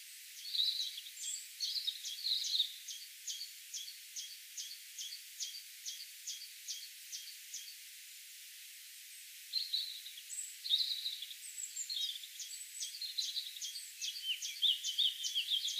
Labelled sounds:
European Robin (Erithacus rubecula)
- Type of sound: song
- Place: East of awo-Senioren Haunstetten - near Augsburg, Germany
- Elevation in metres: 500
- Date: 2015-06-11 05:30